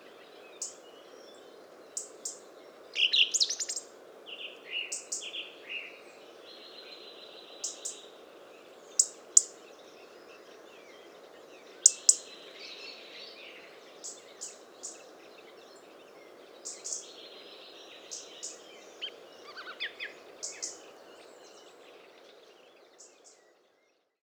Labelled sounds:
Song Thrush (Turdus philomelos)
- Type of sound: song